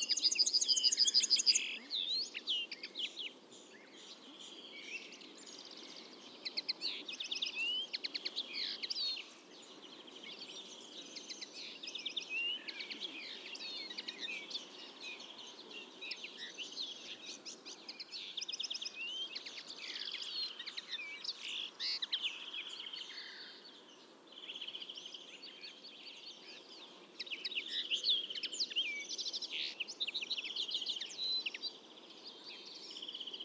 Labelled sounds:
Common Linnet (Linaria cannabina)
- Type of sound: song